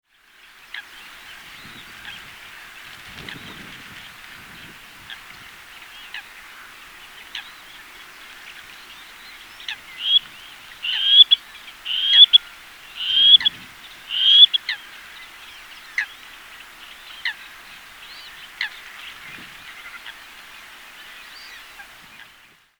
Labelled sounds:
Black-necked Grebe (Podiceps nigricollis)
- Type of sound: call
- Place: de Groene Jonker, Netherlands
- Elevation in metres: 0
- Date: 2010-05-30 11:00